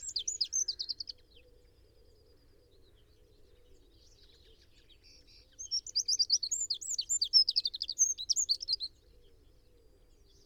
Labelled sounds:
Eurasian Wren (Troglodytes troglodytes)
- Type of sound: song